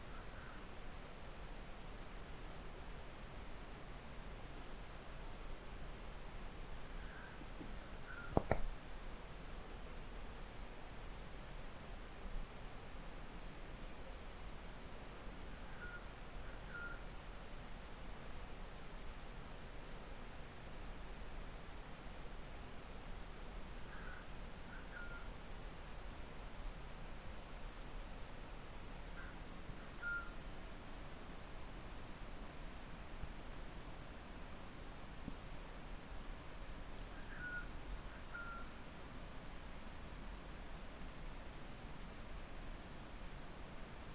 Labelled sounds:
Handsome Spurfowl (Pternistis nobilis)
- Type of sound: call